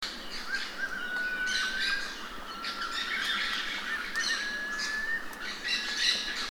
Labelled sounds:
Western Striolated Puffbird (Nystalus obamai)
- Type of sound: song
- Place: Purus River, Boca do Acre, State of Amazonas, Brazil
- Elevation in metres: 150
- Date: 2017-07-21 07:30
- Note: FCF02245 - Fonoteca Casa da Floresta